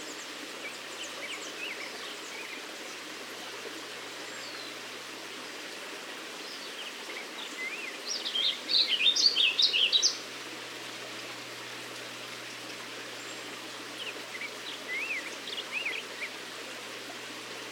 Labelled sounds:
Warbling Vireo (Vireo gilvus)
- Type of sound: song